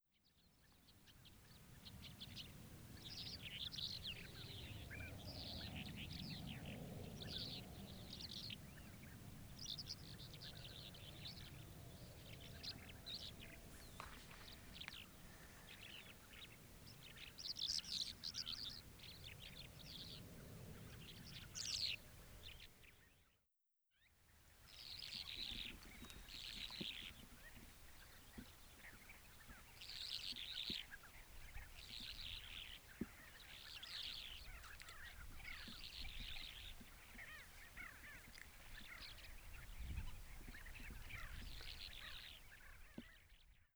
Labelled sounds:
Bimaculated Lark (Melanocorypha bimaculata)
- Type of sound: song
- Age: adult
- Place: Dubai, United Arab Emirates
- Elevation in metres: 90
- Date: 2023-12-02 10:00
- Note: Two cuts, taken several minutes apart, of different birds giving dry, buzzy call (or part of song?) in flight over vegetated desert. High pass filter at 1000Hz, 6db applied